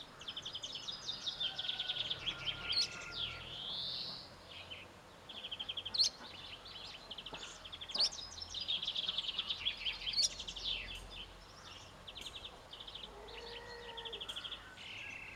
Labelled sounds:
Common Chaffinch (Fringilla coelebs)